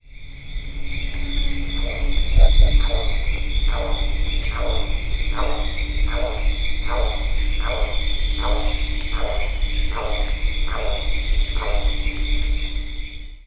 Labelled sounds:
Golden-collared Toucanet (Selenidera reinwardtii)
- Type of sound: call
- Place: AM-354, Km 18, Careiro, Amazonas, Brazil
- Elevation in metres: 40
- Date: 2019-03-25 18:00
- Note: Terra firme, the bird kept in canopy